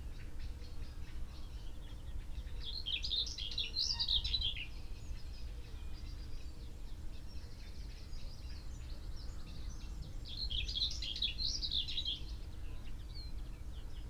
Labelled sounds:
Common Whitethroat (Curruca communis)
- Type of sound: song